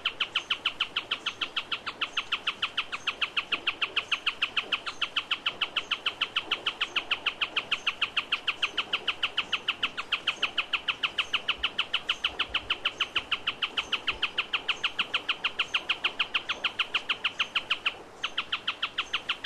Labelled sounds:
White-crowned Tapaculo (Scytalopus atratus)
- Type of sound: song